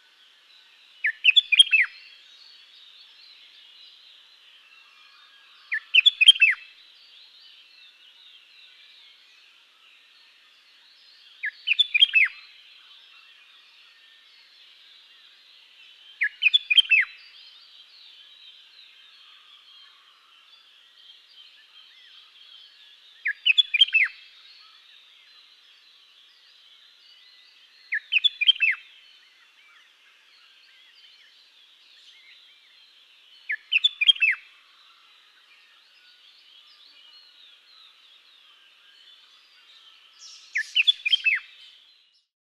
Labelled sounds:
Red-whiskered Bulbul (Pycnonotus jocosus)
- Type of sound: song